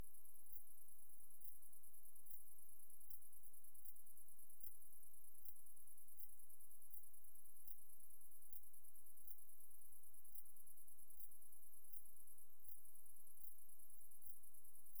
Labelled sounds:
Speckled Bush-cricket (Leptophyes punctatissima)
- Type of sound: calling song
- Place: Plasmolen, Riethorsterweg, Netherlands
- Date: 2020-08-21 23:03